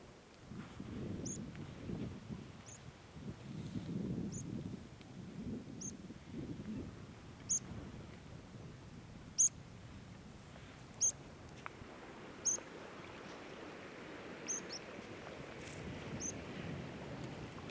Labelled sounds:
European Rock Pipit (Anthus petrosus)
- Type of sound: flight call
- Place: Gmina Stegna (near Gdańsk), Gdańsk, Pomeranian Voivodeship, Poland
- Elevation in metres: 0
- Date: 2023-09-16 10:45
- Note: Sandy beach adjacent to Vistula river mouth. No edit